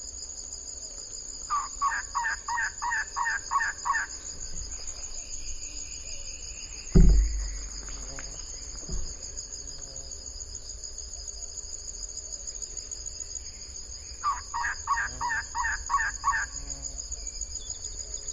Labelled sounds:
Elegant Trogon (Trogon elegans)
- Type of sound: song